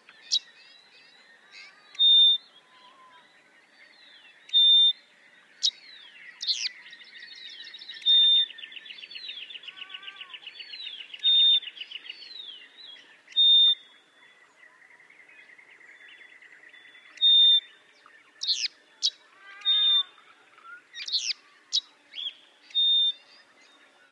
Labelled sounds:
Black Honeyeater (Sugomel niger)
- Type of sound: song